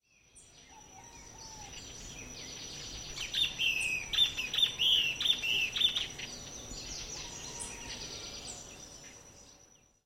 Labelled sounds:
Yellow-bellied Elaenia (Elaenia flavogaster)
- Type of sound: call
- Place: Road to Carra Iguana, El Valle de Antón, Antón, Provincia de Coclé, Panama
- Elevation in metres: 650
- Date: 2018-07-12 07:30
- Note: Seen closely but calling only rarely. ID suspected in field but confirmed on checking calls on XC